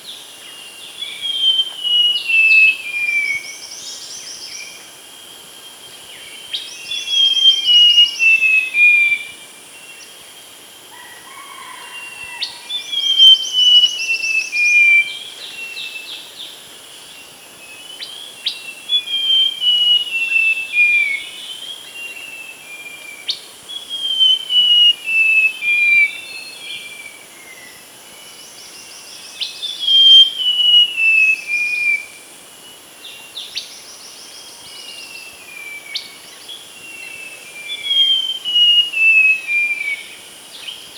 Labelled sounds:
Moustached Babbler (Malacopteron magnirostre)
- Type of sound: call, duet, song
- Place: Canopy walkway trail, Taman Nagara, Pahang, Malaysia
- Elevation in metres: 110
- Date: 1984-05-01 09:30
- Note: Small flock in small trees on lower slopes of Bukti Teresek